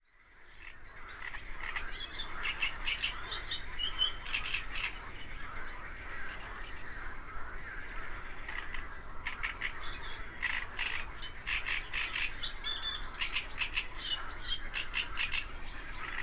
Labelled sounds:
Great Reed Warbler (Acrocephalus arundinaceus)
- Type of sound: song
- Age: adult
- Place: Tsundi Lake, Georgia
- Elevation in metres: 1200
- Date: 2022-05-05 08:00
- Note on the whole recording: Song of one bird in waterside Phragmites. Also Sedge Warbler (faint) and flyover Western Yellow Wagtail(s) at end